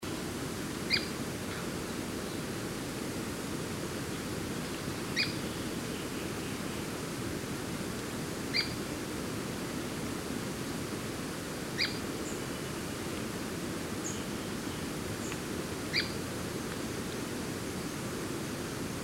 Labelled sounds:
Sulphur-bellied Tyrannulet (Mecocerculus minor)
- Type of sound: dawn song
- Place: Zamora-Chinchipe: Reserva Tapichalaca, near Q. Cristopher Parson, Ecuador
- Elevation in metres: 2100
- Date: 2004-02-08 06:05